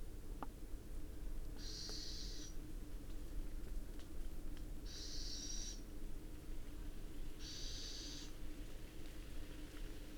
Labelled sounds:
Little Owl (Athene noctua)
- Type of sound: call